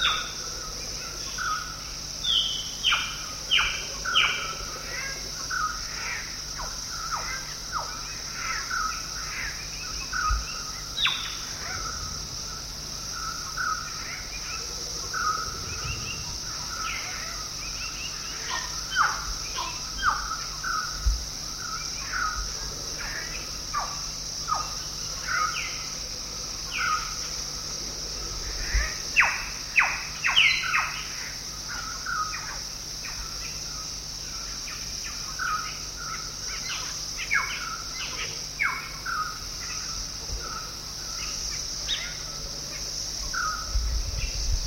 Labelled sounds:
Sri Lanka Hill Myna (Gracula ptilogenys)
- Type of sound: song